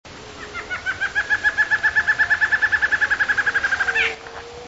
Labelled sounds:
Barred Antshrike (Thamnophilus doliatus)
- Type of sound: song
- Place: Lamanai Archaeological Site, Indian Church Village, Orangewalk Distric, Belize
- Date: 2005-03-23